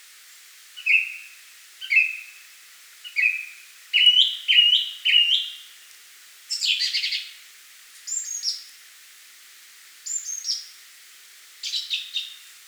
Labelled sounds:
Song Thrush (Turdus philomelos)
- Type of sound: song